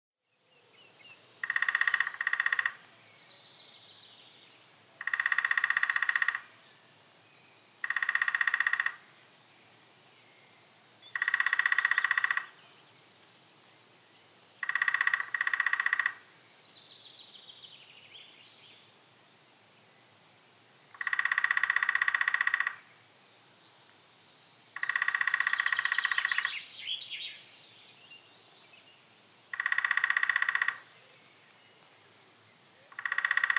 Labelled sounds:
Lesser Spotted Woodpecker (Dryobates minor)
- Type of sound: drumming
- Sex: male
- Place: Hållen, Hållnäs, Uppland, Sweden
- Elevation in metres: 10
- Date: 2013-05-10 07:15
- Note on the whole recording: Non-stop drumming male